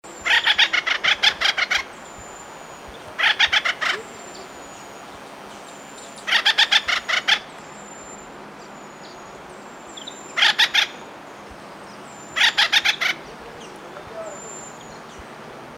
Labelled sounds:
Acorn Woodpecker (Melanerpes formicivorus)
- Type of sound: song
- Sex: male
- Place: Copey District, Dota, San José, Costa Rica
- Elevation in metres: 2600
- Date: 2019-07-24 08:30